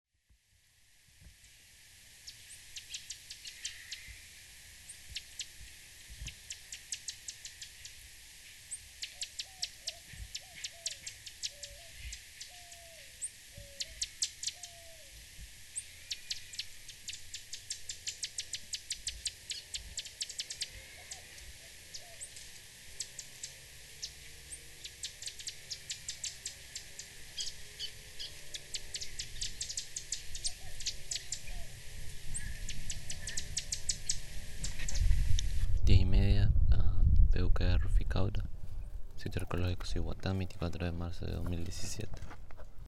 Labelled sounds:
Stripe-headed Sparrow (Peucaea ruficauda)
- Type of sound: call, song
- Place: Aguilares, Aguilares, San Salvador, El Salvador
- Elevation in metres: 320
- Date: 2017-03-24 10:30